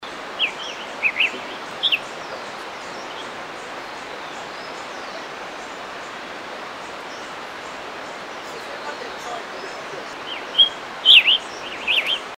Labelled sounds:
Flame-colored Tanager (Piranga bidentata)
- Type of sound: song
- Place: Sevegre Lodge, San Gerardo de Dota, Costa Rica
- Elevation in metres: 2200
- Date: 2014-01-19 09:30